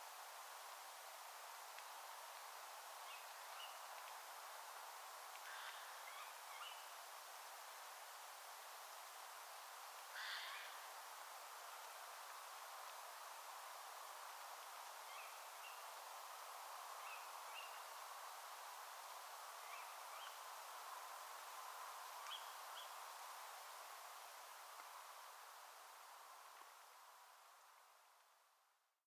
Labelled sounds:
Eurasian Jay (Garrulus glandarius)